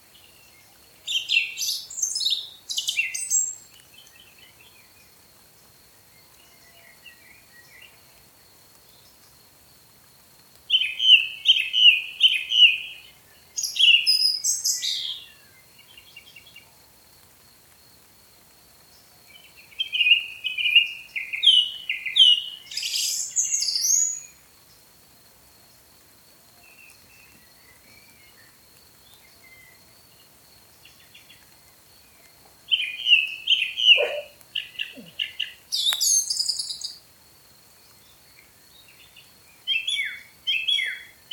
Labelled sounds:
Song Thrush (Turdus philomelos)
- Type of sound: song